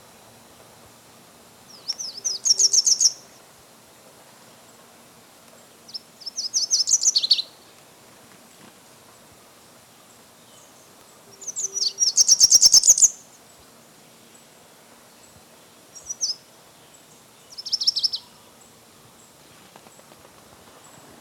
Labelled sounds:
Pink-headed Warbler (Cardellina versicolor)
- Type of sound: song